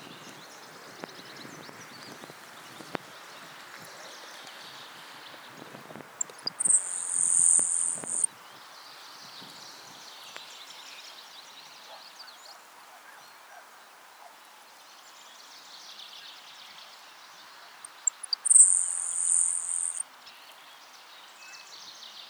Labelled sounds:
Grasshopper Sparrow (Ammodramus savannarum)
- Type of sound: song